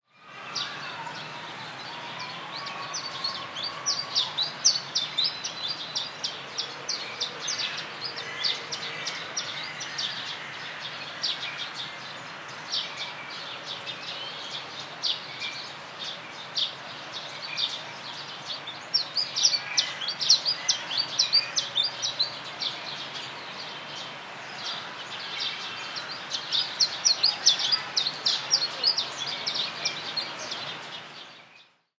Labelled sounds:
Mountain Chiffchaff (Phylloscopus sindianus)
- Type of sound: song
- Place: Park-e Shahr, Tehran, Tehran Province, Iran
- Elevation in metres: 1200
- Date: 2022-04-17 10:15